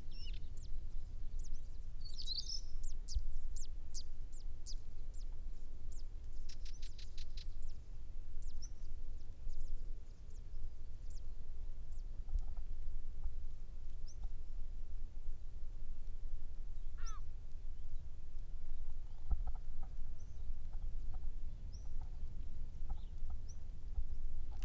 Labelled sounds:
European Stonechat (Saxicola rubicola)
- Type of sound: song